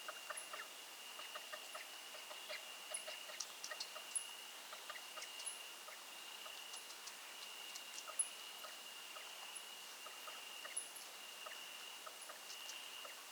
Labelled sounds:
Griffon Vulture (Gyps fulvus)
- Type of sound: call